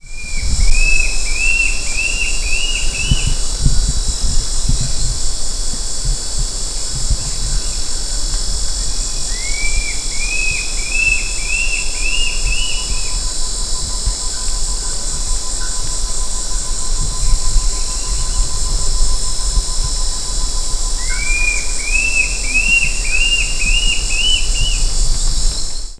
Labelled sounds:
Tufted Antshrike (Mackenziaena severa)
- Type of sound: song
- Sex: male
- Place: Intervales State Park, Guapiara, São Paulo State, Brazil
- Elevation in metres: 800
- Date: 2002-12-20 09:00
- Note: male singing in the forest